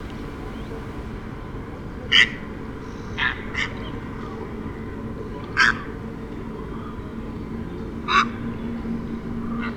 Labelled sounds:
Little Egret (Egretta garzetta)
- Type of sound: call
- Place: Tiswadi, North Goa, Goa, India
- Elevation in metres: 0
- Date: 2016-12-16 08:40